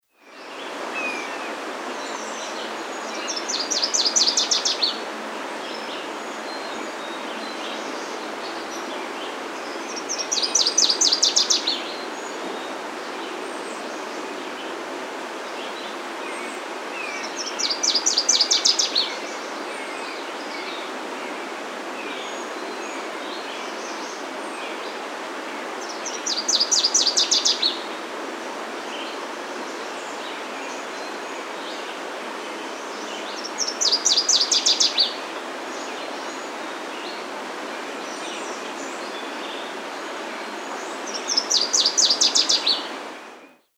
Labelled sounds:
Northern Waterthrush (Parkesia noveboracensis)
- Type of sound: song
- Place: W Lancaster, Lancaster Co., Pennsylvania, United States
- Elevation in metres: 90
- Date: 2017-05-10 10:00
- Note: Song in response to playback from a bird perched about 6m up in disturbed deciduous woodland along creek. Oddly, it had been responding well to playback of P. motacilla, but then began singing in response to P. novaboracensis